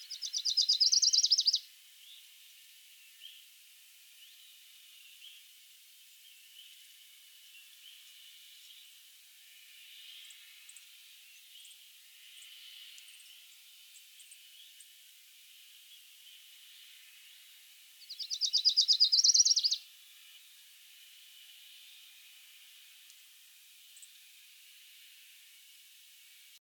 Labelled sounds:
Lucy's Warbler (Leiothlypis luciae)
- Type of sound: song